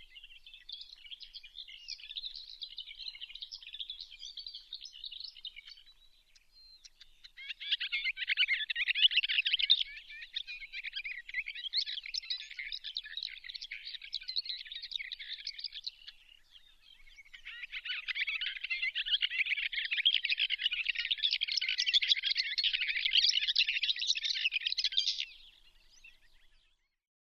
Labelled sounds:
Booted Warbler (Iduna caligata)
- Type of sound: song